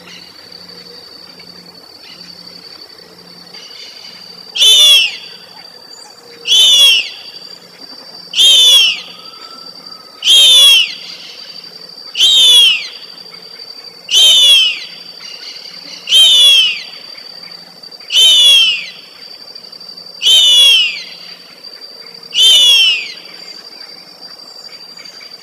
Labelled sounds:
Harpy Eagle (Harpia harpyja)
- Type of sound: call